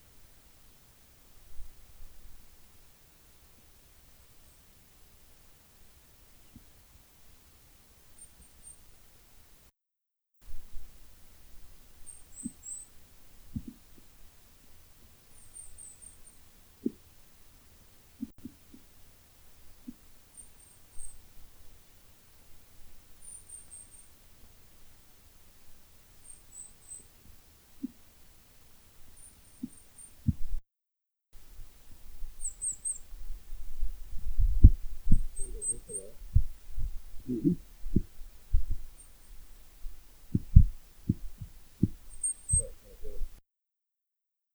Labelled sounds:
Short-tailed Grasswren (Amytornis merrotsyi)
- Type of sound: call